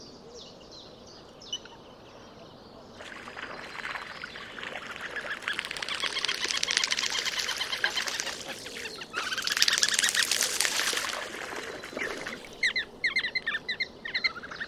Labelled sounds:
Little Grebe (Tachybaptus ruficollis)
- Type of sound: alarm call
- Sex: female, male
- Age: adult
- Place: Wageningen, Wageningen, Gelderland, Netherlands
- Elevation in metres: 10
- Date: 2020-05-17 08:30
- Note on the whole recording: Territorial dispute between two pairs probably at the territory boundary